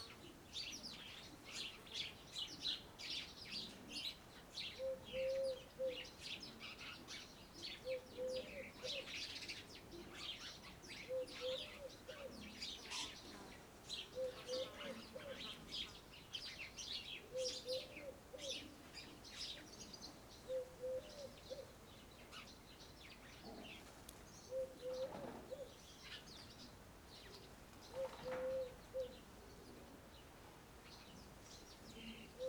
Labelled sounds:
House Sparrow (Passer domesticus)
- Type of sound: call